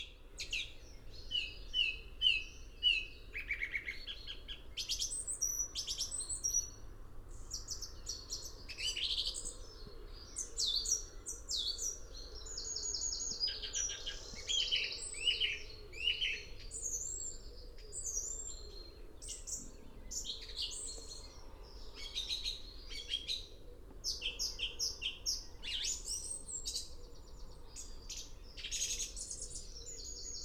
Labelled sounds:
Song Thrush (Turdus philomelos)
- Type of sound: song
- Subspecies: clarkei
- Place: Ryedale District, (near West Lutton), North Yorkshire, England, United Kingdom
- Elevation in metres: 100
- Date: 2019-03-18 06:04